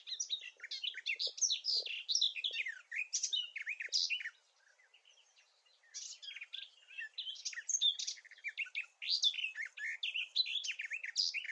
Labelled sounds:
Garden Warbler (Sylvia borin)
- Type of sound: song